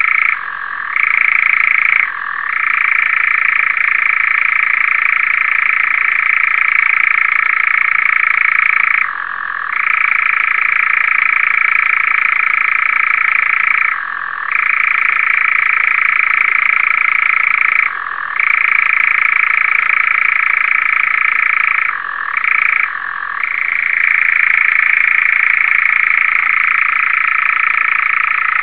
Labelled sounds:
European Nightjar (Caprimulgus europaeus)
- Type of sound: song